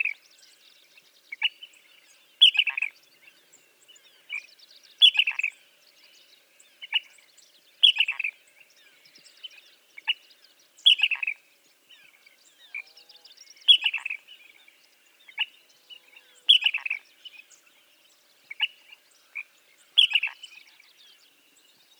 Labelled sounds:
Ash-throated Flycatcher (Myiarchus cinerascens)
- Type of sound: dawn song